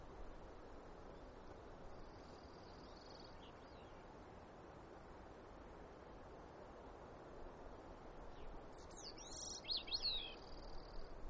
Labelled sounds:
Grey-cheeked Thrush (Catharus minimus)
- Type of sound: call, song
- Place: Narvak Lake North, Alaska, United States
- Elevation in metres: 186
- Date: 2014-06-17
- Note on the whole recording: On a steep, rocky slope about 2.4 kilometers south of the apex of Narvak Lake. The site was located about 40 meters from the western shoreline. Viereck Class I.C.3.a Mixed Spruce - Paper Birch Woodland